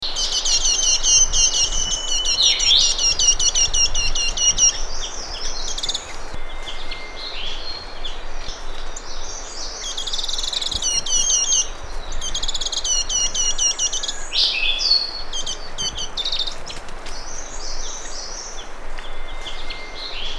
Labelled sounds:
Spectacled Parrotbill (Sinosuthora conspicillata)
- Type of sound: call, song, ?song
- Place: Foping Nature Reserve, Qinling Mountains, Shaanxi, China
- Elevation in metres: 1700
- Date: 2012-05-24 10:10